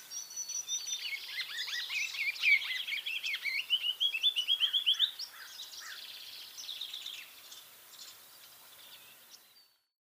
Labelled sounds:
Ruby-crowned Kinglet (Corthylio calendula)
- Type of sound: song